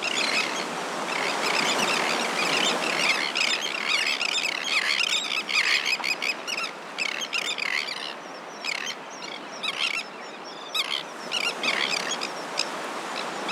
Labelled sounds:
Elegant Tern (Thalasseus elegans)
- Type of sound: call